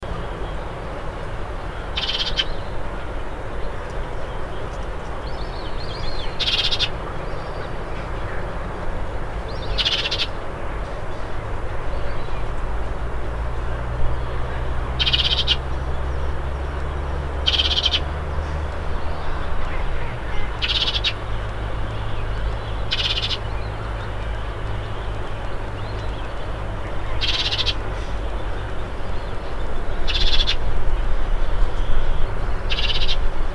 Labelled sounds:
Madagascar Swamp Warbler (Acrocephalus newtoni)
- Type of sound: call
- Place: Lac Tsarasaotra, Madagascar
- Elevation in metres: 1300
- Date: 2021-08-15 07:35